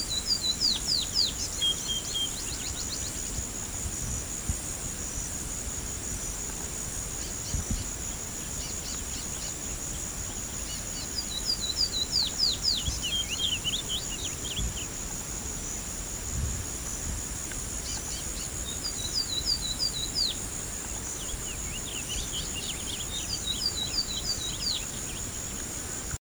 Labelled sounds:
Morelet's Seedeater (Sporophila morelleti)